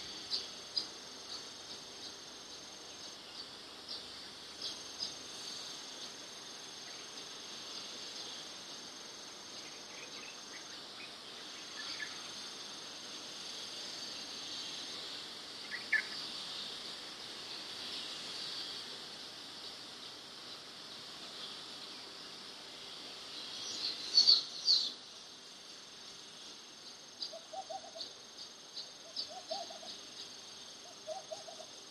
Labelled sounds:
Laughing Dove (Spilopelia senegalensis)